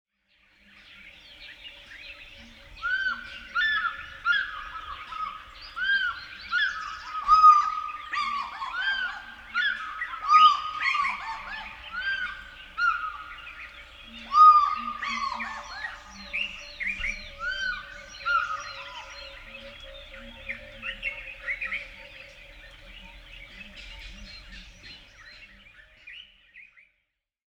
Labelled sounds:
African Fish Eagle (Haliaeetus vocifer)
- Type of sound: duet, song
- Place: Kafue National Park, Zambia
- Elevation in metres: 1100
- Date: 2023-08-26 08:00